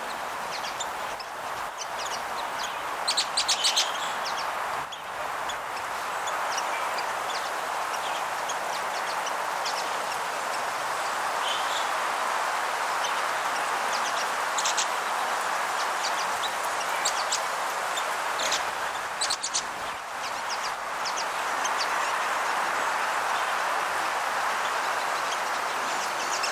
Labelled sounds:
Brown-headed Nuthatch (Sitta pusilla)
- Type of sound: call